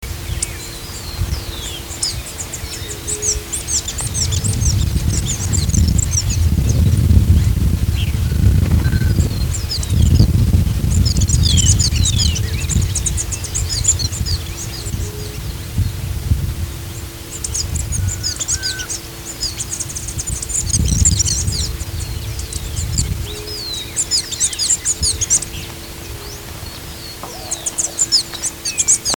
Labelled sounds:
Rufous-chested Tanager (Thlypopsis ornata)
- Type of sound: song
- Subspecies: ornata
- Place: Distrito Metropolitano de Quito, Pichincha, Ecuador
- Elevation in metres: 2200
- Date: 2003-03-03 10:15
- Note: natural vocalization, 3 active birds seen